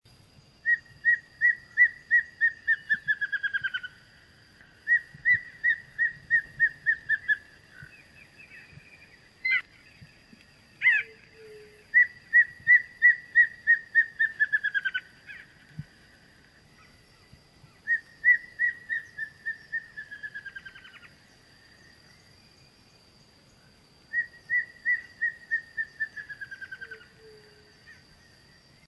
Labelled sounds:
Plain Antvireo (Dysithamnus mentalis)
- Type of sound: call, song
- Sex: female, male
- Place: Sendero Yacaratia, Iguazu National Park, Misiones, Argentina
- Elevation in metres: 220
- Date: 1999-11-02 08:00
- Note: Calls and songs of a pair of antvireos in response to playback